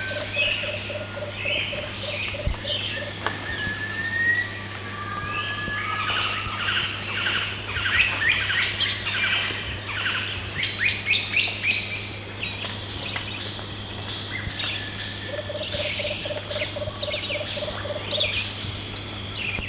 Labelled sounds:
Lemon-throated Barbet (Eubucco richardsoni)
- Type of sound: call